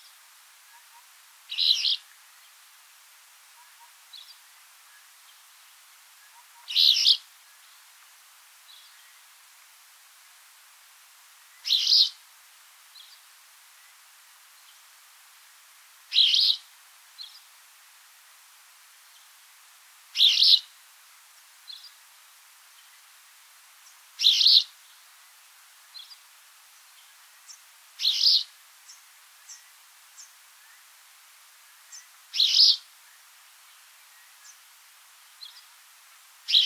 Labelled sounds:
Brimstone Canary (Crithagra sulphurata)
- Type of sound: call